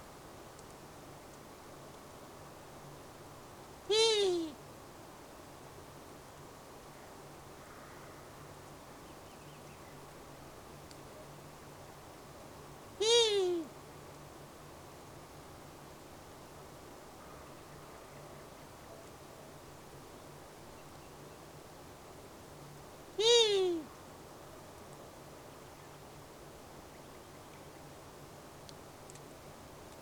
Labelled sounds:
Long-eared Owl (Asio otus)
- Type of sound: call